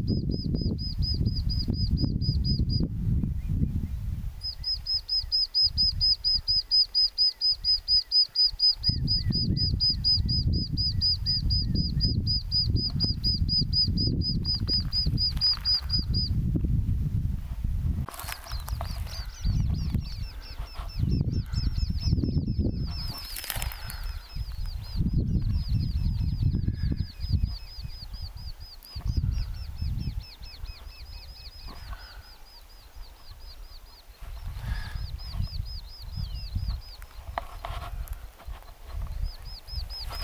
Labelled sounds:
Rufous-eared Warbler (Malcorus pectoralis)
- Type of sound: call